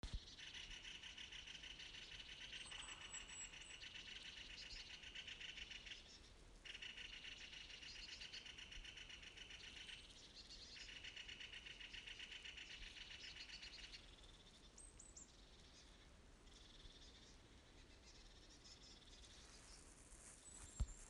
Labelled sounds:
Great Spotted Woodpecker (Dendrocopos major)
- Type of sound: alarm call
- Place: Uppsala, Uppsala län, Sweden
- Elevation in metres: 40
- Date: 2020-03-28 06:00